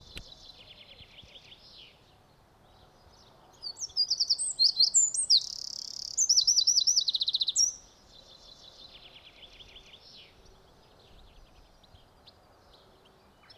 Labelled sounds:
Eurasian Wren (Troglodytes troglodytes)
- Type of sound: song
- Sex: male
- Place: Pontorson, Manche, Normandie, France
- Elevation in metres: 20
- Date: 2020-04-20 14:30